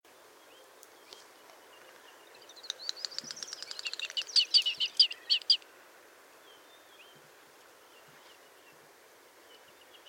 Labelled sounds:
Great Snipe (Gallinago media)
- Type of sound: song
- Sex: male
- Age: adult
- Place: Skjellbreid, Lierne Municipality, Trøndelag, Norway
- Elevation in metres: 650
- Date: 2020-06-20 23:40